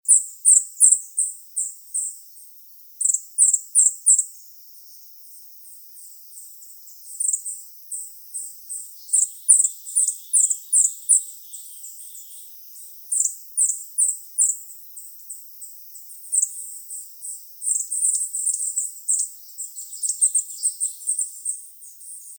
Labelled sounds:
Spectacled Tetraka (Xanthomixis zosterops)
- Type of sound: call?
- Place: Anjozorobe, Mananara Lodge, Madagascar
- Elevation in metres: 1300
- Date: 2012-11-17